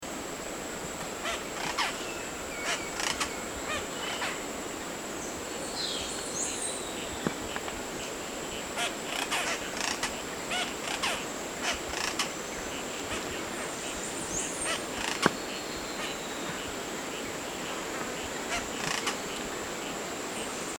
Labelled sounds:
Black-bellied Cuckoo (Piaya melanogaster)
- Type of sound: call
- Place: Novo Progresso, State of Pará, Brazil
- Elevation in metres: 260
- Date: 2019-06-18 07:30